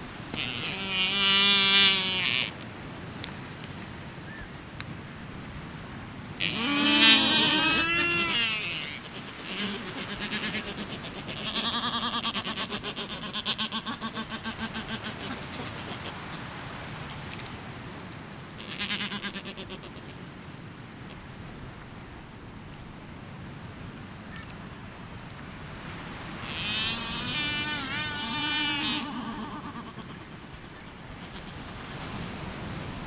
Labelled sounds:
Black-browed Albatross (Thalassarche melanophris)
- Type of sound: call